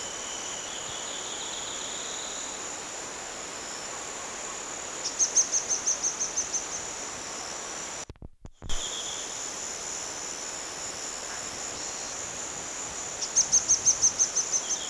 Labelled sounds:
Cryptic Warbler (Cryptosylvicola randrianasoloi)
- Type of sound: song